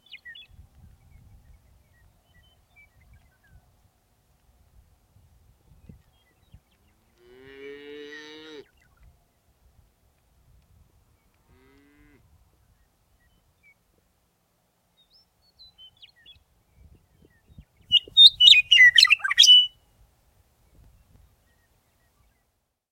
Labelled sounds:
Western Meadowlark (Sturnella neglecta)
- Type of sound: song